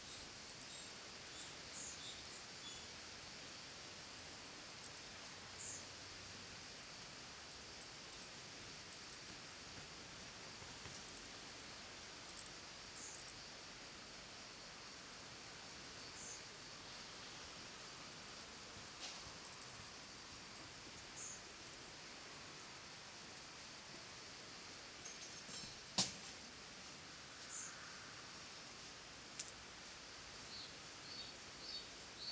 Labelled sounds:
Mediterranean Flycatcher (Muscicapa tyrrhenica)
- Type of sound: call